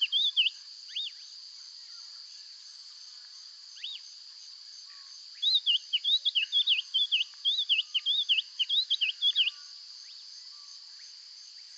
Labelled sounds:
Plumbeous Seedeater (Sporophila plumbea)